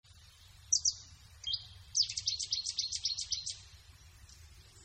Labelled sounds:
Cetti's Warbler (Cettia cetti)
- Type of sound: song
- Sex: male
- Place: río jándula, sierra de andújar, jaén, andalucía, Spain
- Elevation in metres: 240
- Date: 2017-10-23
- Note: Grabación realizada en bosque mediterráneo mixto que circunda un río y la presa de un embalse